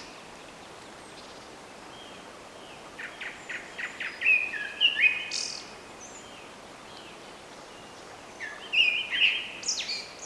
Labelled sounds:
Grey-backed Thrush (Turdus hortulorum)